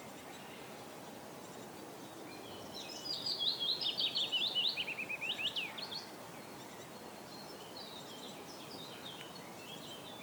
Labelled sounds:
Willow Warbler (Phylloscopus trochilus)
- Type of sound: song